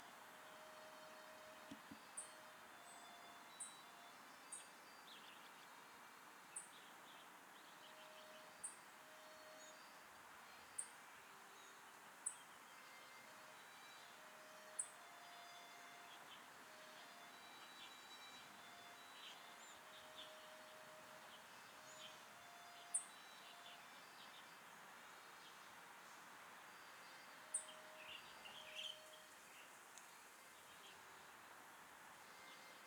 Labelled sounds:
Black-faced Bunting (Emberiza spodocephala)
- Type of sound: call
- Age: adult
- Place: Outer Ring Forest Belt, Minhang, Shanghai, China
- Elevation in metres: 10
- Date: 2023-11-26 14:56